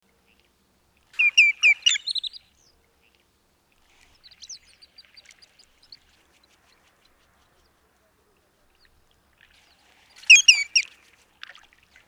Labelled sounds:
Common Greenshank (Tringa nebularia)
- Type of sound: call
- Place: Lake Beseka, Ethiopia
- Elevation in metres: 950
- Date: 2014-12-27 08:00
- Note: calls from a bird flushing off the edge of a large lake